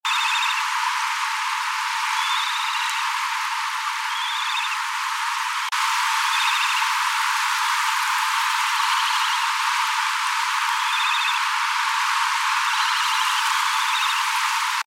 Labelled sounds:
Crab-plover (Dromas ardeola)
- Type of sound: call
- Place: Modhva Beach, Gujarat, India
- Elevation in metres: 0
- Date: 2013-01-30 09:15
- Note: Calling whilst moving down the beach - a group of several adults and immatures. Two cuts spliced together [Some of the sea noise is filtered out]